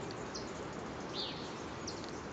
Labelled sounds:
Mountain Elaenia (Elaenia frantzii)
- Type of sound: call
- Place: Canal Boyacá, Modelia, Bogotá, Colombia
- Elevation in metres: 2500
- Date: 2016-02-24 11:30